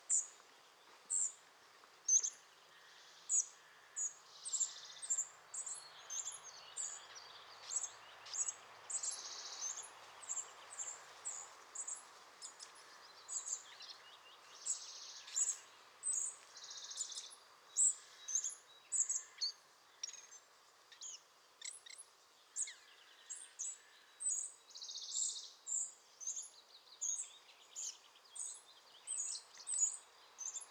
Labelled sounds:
Spotted Flycatcher (Muscicapa striata)
- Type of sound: resonant song, song
- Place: Fontainebleau, Seine-et-Marne, Île-de-France, France
- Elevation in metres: 130
- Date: 2020-05-18 06:00